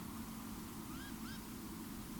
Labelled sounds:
Fieldfare (Turdus pilaris)
- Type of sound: nocturnal flight call
- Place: Kiel - Hofstraße, Schleswig-Holstein, Germany
- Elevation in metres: 10
- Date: 2021-05-02 03:35
- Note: NocMig-recording